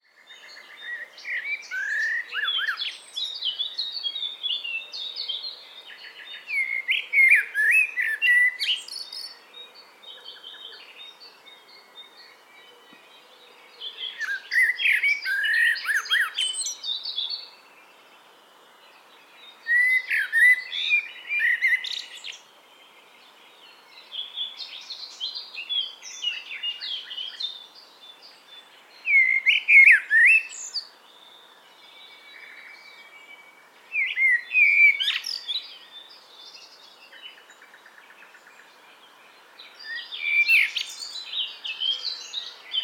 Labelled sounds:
Common Blackbird (Turdus merula)
- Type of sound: song
- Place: South Park (near Głogów), Dolnośląskie Voivodeship, Poland
- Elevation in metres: 110
- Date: 2022-05-03 06:40